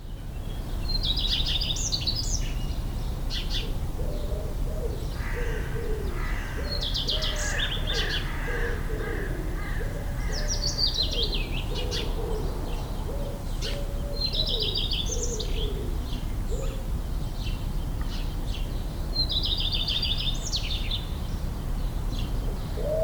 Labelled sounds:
Common Redstart (Phoenicurus phoenicurus)
- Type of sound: song
- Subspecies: phoenicurus
- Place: Vernier, Genève, Switzerland
- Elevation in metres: 420
- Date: 2013-05-11 08:00
- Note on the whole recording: Same bird as XC133676. Note imitation of Willow Warbler (0:10)